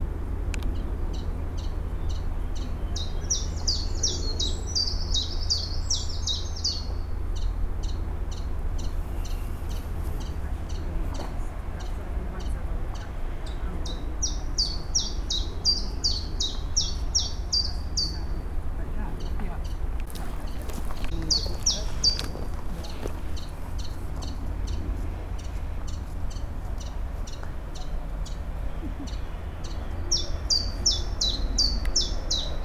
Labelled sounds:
Common Chiffchaff (Phylloscopus collybita)
- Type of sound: song
- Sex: male
- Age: adult
- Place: London Borough of Southwark (near London), Greater London, England, United Kingdom
- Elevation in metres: 50
- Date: 2022-06-23 14:30